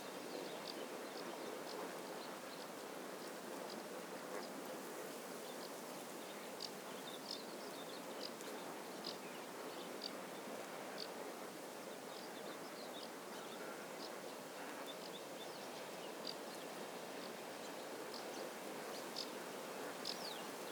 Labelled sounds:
Rock Martin (Ptyonoprogne fuligula)
- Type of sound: flight call